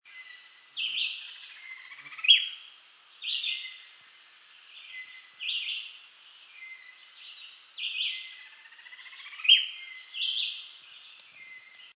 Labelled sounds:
Greyish Mourner (Rhytipterna simplex)
- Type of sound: song
- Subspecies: simplex
- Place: Estação Ecológica de Murici, Alagoas, Brazil
- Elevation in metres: 600
- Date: 2004-08-15